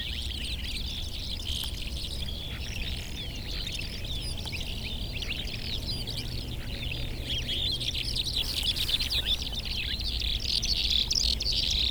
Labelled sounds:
Calandra Lark (Melanocorypha calandra)
- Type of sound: song